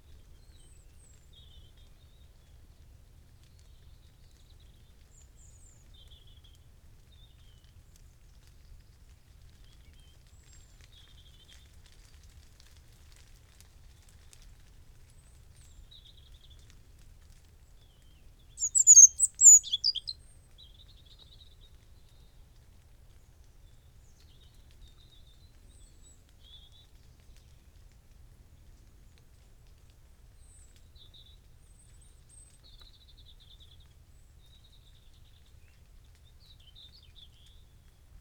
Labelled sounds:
European Robin (Erithacus rubecula)
- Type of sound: song